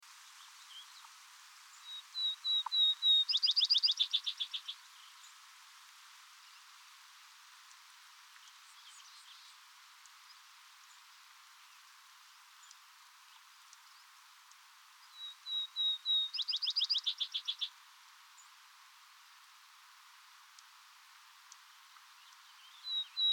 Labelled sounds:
Vesper Sparrow (Pooecetes gramineus)
- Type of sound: song
- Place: Valemount (general), British Columbia, Canada
- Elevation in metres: 800
- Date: 2014-06-08 06:30